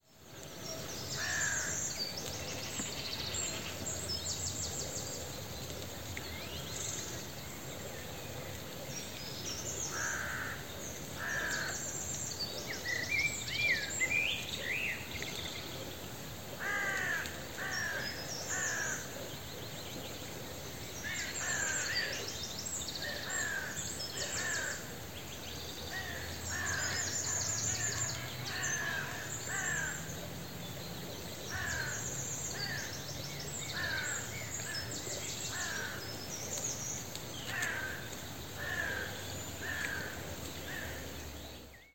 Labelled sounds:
Carrion Crow (Corvus corone)
- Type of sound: call
- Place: Cuenca Alta del Manzanares (near Soto del Real), Madrid, Comunidad de Madrid, Spain
- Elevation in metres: 1000
- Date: 2020-05-13 8:38